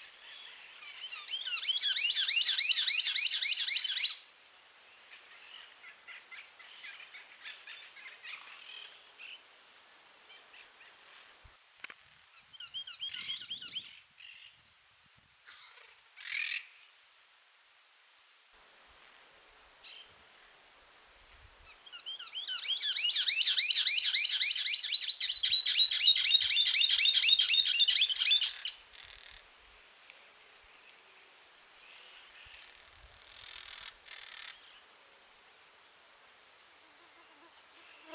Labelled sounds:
Scimitar-billed Woodcreeper (Drymornis bridgesii)
- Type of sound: call
- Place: Anta, Salta, Argentina
- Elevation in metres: 360
- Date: 2017-09-18 18:30